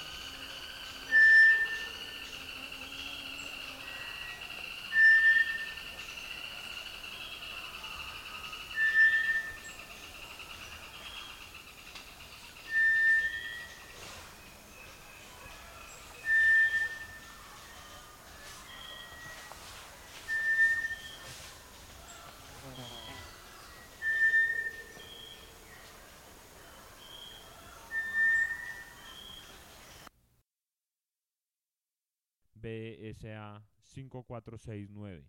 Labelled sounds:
Cinereous Tinamou (Crypturellus cinereus)
- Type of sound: song